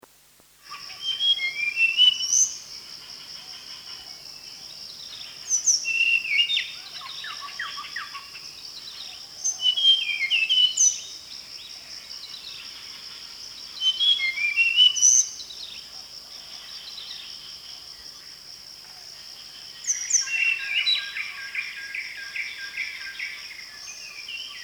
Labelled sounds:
Mangrove Blue Flycatcher (Cyornis rufigastra)
- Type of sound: song
- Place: Tawau Hills, Sabah, Borneo, Malaysia
- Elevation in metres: 300